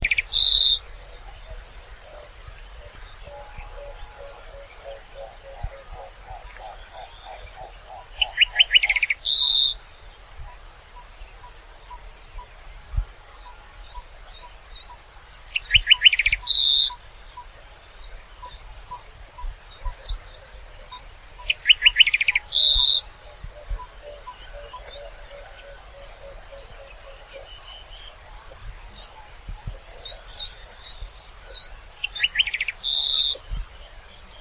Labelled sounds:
African Yellow Warbler (Iduna natalensis)
- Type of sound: call
- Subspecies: natalensis
- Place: Gorongosa, Sofala, Mozambique
- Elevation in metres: 900
- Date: 2014-12-15 10:00